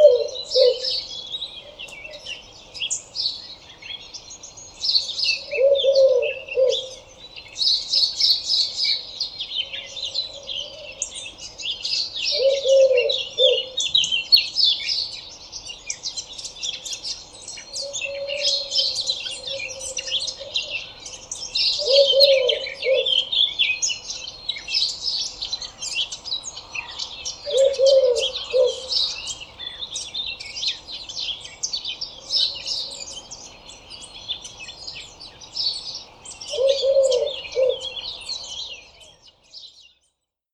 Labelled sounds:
Eurasian Collared Dove (Streptopelia decaocto)
- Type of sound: call